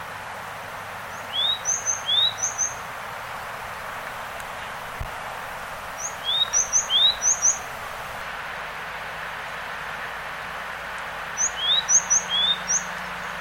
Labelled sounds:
Elegant Tit (Pardaliparus elegans)
- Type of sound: song
- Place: Mount Polis, Luzon, Philippines
- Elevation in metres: 2000
- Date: 2016-02-17 10:00